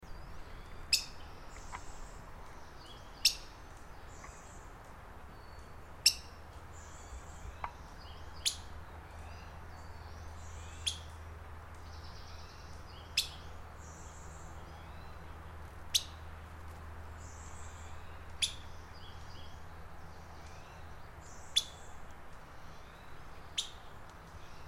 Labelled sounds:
Black-headed Grosbeak (Pheucticus melanocephalus)
- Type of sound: adult male Recorded on a Marantz PMD661 recorder using a Sennheiser ME66 microphone. playback-used:no